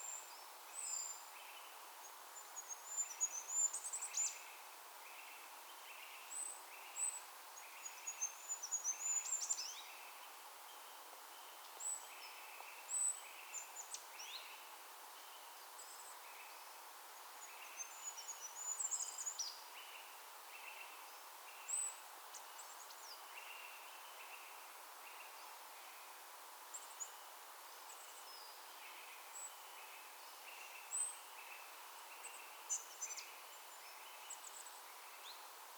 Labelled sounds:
Goldcrest (Regulus regulus)